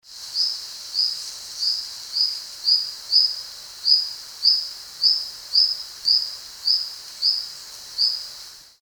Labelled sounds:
Red-flanked Bluetail (Tarsiger cyanurus)
- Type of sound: alarm call
- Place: Gamla Oxelösund, Sweden
- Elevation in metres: 10
- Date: 2022-10-03 16:25